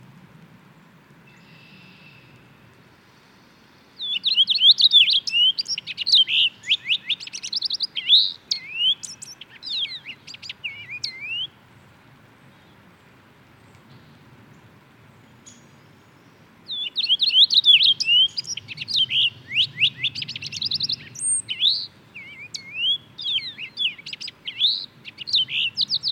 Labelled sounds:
Purple Finch (Haemorhous purpureus)
- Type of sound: song
- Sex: male
- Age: adult
- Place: Cow Path Lane, Hollis, Hillsborough County, New Hampshire, United States
- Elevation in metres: 90
- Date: 2021-04-17 07:00